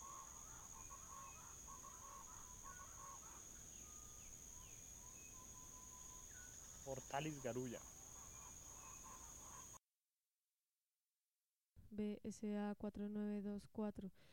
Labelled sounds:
Chestnut-winged Chachalaca (Ortalis garrula)
- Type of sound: song